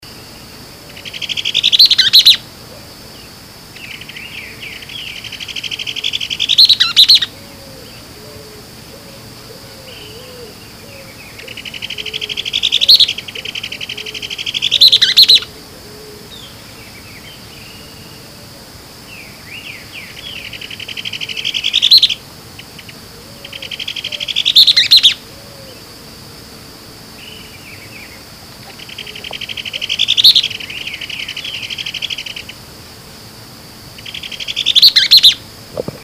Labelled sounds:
Mouse-colored Tyrannulet (Phaeomyias murina)
- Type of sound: song
- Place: Usina Zillo Lorenzetti - Quatá, Sao Paulo State, Brazil
- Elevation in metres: 550
- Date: 2006-09-29 15:10